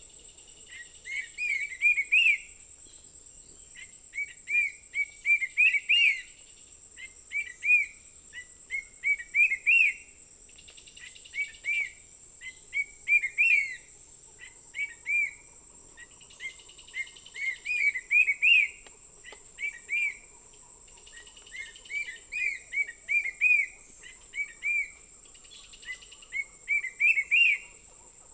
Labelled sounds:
Bright-rumped Attila (Attila spadiceus)
- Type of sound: song